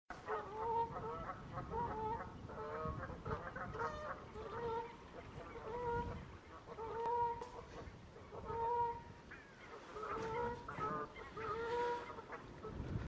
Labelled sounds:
Canada Goose (Branta canadensis)
- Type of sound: call
- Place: Nieuwvliet, Sluis, Zeeland, Netherlands
- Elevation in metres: 0
- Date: 2015-03-22 08:30